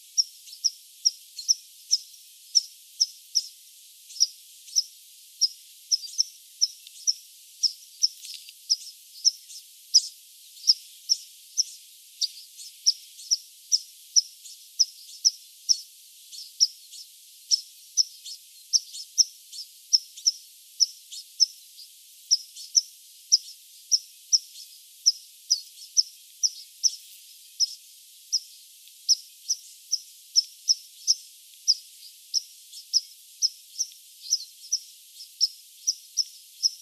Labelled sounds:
Water Pipit (Anthus spinoletta)